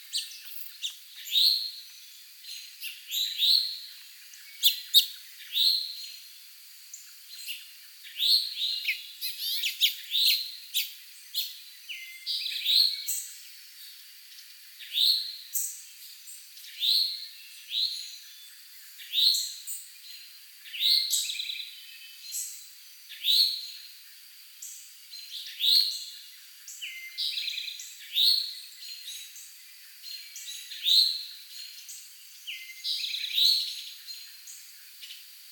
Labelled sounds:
Eastern Towhee (Pipilo erythrophthalmus)
- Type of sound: song
- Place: Hendrix Habitat - Fairview, Williamson County, Tennessee, United States
- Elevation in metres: 260
- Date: 2020-05-25 06:30